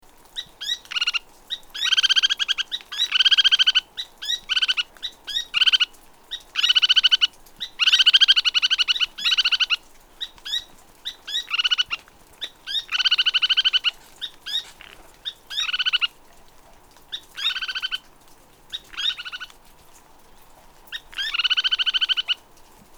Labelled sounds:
Apurimac Spinetail (Synallaxis courseni)
- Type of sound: call
- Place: Bosque Ampay, Apurimac, Peru
- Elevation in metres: 3200
- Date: 2011-03-26 09:00
- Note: in response to playback; song from a second bird in the background